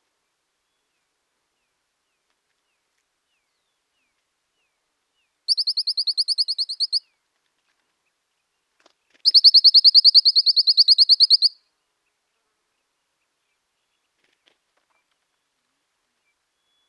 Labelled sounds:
Pleske's Ground Jay (Podoces pleskei)